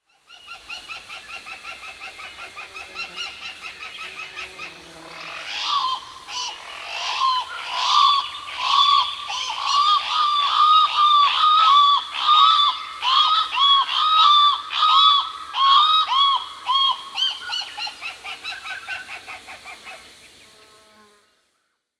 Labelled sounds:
Channel-billed Cuckoo (Scythrops novaehollandiae)
- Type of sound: song
- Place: Buccarumbi, New South Wales, Australia
- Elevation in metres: 240
- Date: 2015-12-09 06:00
- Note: Piping calls given before and after typical 'song'